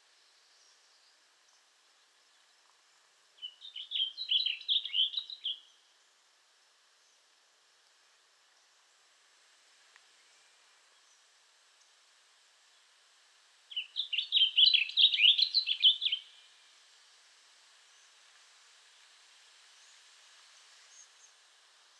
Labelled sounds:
Blue Grosbeak (Passerina caerulea)
- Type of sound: song